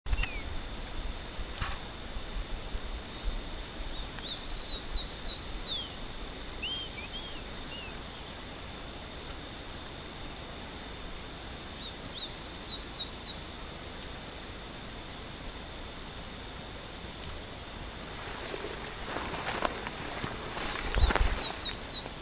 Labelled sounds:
Ruddy-breasted Seedeater (Sporophila minuta)
- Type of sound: song
- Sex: male
- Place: San Carlos Guaroa, Meta, Colombia
- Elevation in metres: 220
- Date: 2013-10-05 08:30